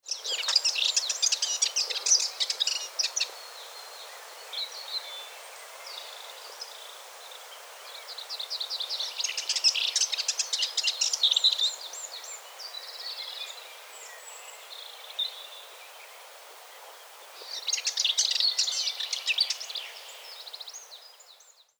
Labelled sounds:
Eastern Subalpine Warbler (Curruca cantillans)
- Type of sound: song
- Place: Vikos-Aoös National Park (near Monodendri), Ipiros, Ipiros Ditiki Makedonia, Greece
- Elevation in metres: 1000
- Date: 2011-05-26 06:30
- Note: Not entirely sure in identification, but comparing to rueppelli and melanocephala it was most likely